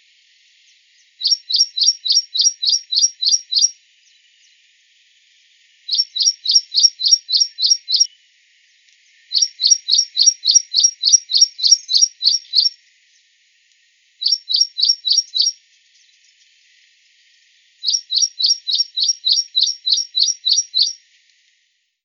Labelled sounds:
Ashy Prinia (Prinia socialis)
- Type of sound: call